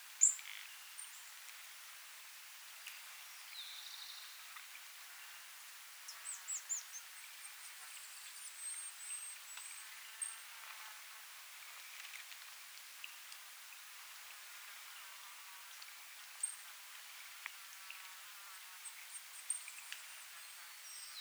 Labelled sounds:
Kalinowski's Chat-Tyrant (Silvicultrix spodionota)
- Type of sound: call